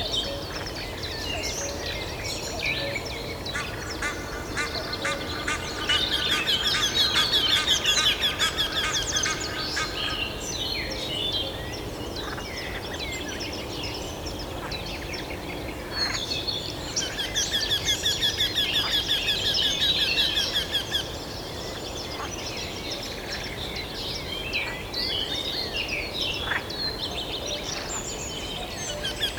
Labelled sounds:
Eurasian Wryneck (Jynx torquilla)
- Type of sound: song